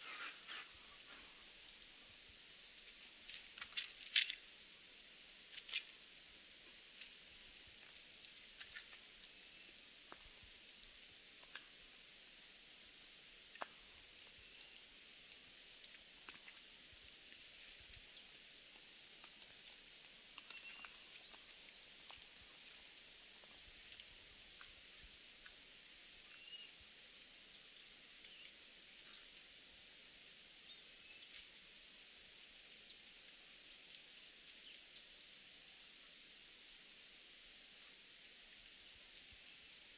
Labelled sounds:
Rusty-bellied Brushfinch (Atlapetes nationi)
- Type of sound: call